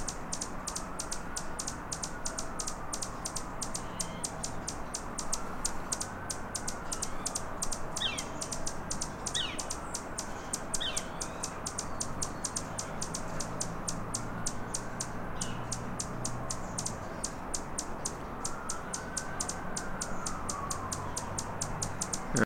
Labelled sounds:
Anna's Hummingbird (Calypte anna)
- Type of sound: call